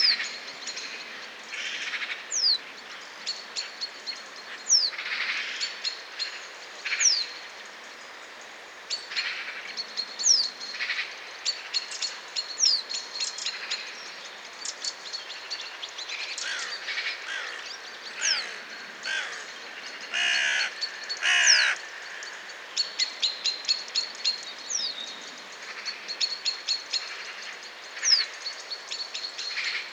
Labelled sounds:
Common Reed Bunting (Emberiza schoeniclus)
- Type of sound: call